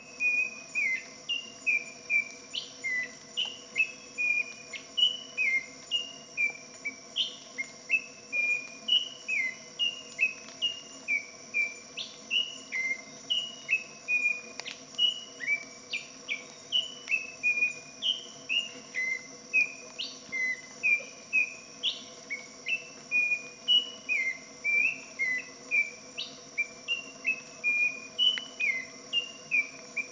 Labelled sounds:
Grey-breasted Babbler (Malacopteron albogulare)
- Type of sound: song
- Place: Mersing (near Jementah), Johor, Malaysia
- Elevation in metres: 50
- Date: 2019-09-09 07:30